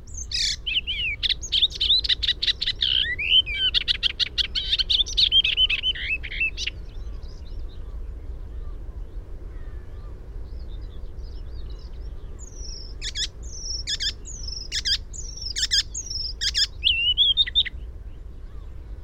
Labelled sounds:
Icterine Warbler (Hippolais icterina)
- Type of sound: song